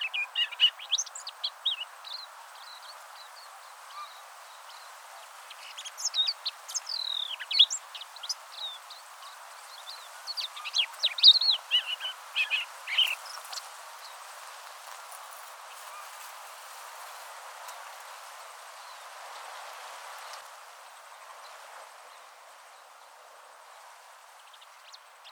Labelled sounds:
Silvereye (Zosterops lateralis)